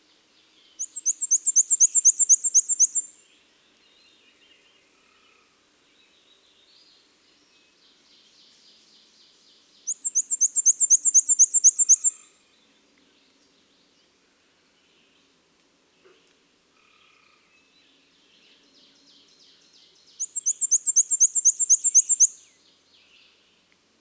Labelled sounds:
Black-and-white Warbler (Mniotilta varia)
- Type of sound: song